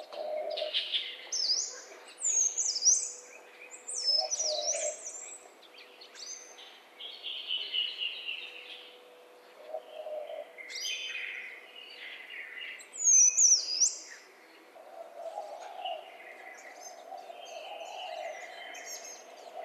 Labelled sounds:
Yellow-browed Warbler (Phylloscopus inornatus)